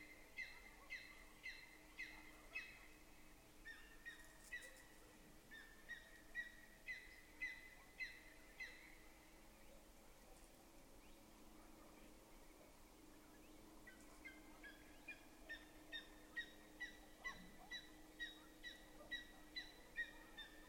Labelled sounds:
Greater Spotted Eagle (Clanga clanga)
- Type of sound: call